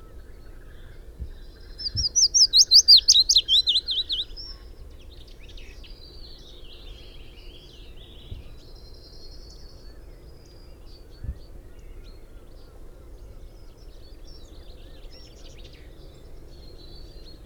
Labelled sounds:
Willow Warbler (Phylloscopus trochilus)
- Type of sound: song